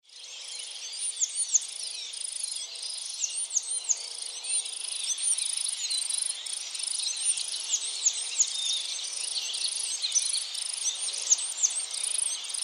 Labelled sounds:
Coal Tit (Periparus ater)
- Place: Sisalde, Ames, A Coruña, Galicia, Spain
- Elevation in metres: 30
- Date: 2022-01-24 17:00
- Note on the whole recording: Similar to XC641267 and XC609661. HPF 3500Hz